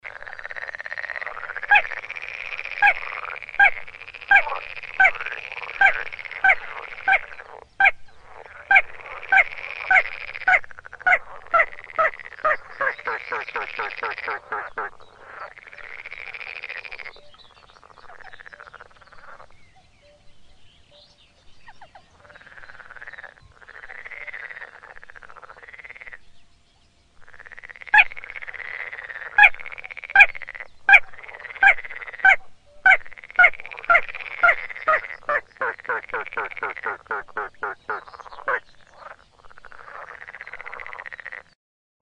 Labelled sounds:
Little Crake (Zapornia parva)
- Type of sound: song
- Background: Edible Frog (Pelophylax kl. esculentus)
- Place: Gåsesøen, Ulvshale, Møn, Denmark
- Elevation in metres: 1
- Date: 2008-06-13 04:00